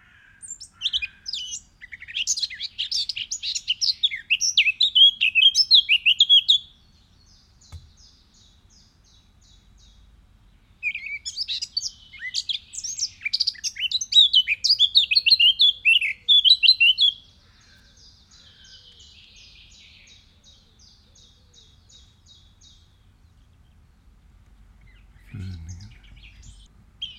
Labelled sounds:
Eurasian Blackcap (Sylvia atricapilla)
- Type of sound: song